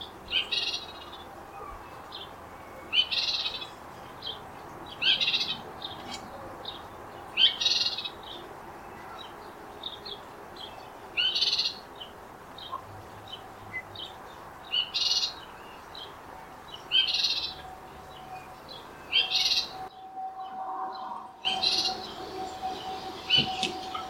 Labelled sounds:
Swainson's Thrush (Catharus ustulatus)
- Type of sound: alarm call, call
- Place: Davis, CA, United States
- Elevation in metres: 20
- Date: 2018-05-09 19:30